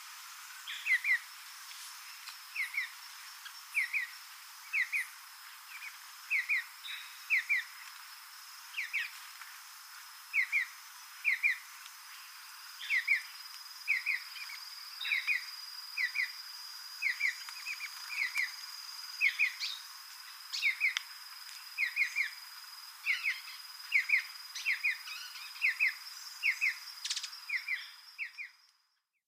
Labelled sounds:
Rufous-margined Antwren (Herpsilochmus rufimarginatus)
- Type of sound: call
- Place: Reserva Ecológica de Guapi Açu (REGUA), RJ, Brazil
- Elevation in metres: 30
- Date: 2015-09-06 11:30
- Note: same ind. as XC278070